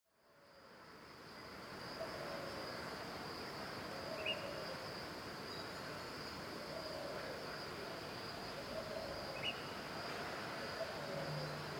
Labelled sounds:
Red-billed Starling (Spodiopsar sericeus)
- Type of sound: call, flight call
- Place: Tianlin Community, Shanghai, China
- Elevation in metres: 10
- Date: 2022-09-13 10:48